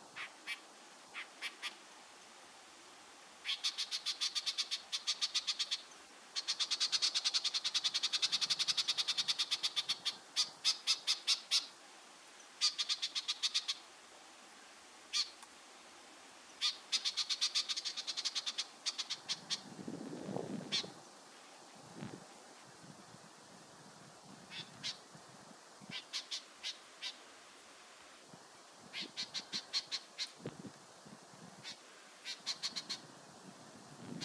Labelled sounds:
Yemen Warbler (Curruca buryi)
- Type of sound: call